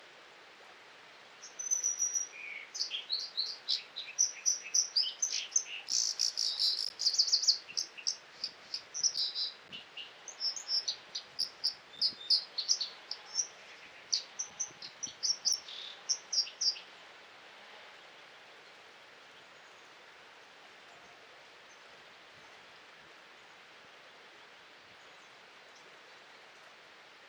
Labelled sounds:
White-throated Dipper (Cinclus cinclus)
- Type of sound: call, song
- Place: Menétrux-en-Joux, Jura, Bourgogne-Franche-Comté, France
- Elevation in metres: 650
- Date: 2021-03-27 09:00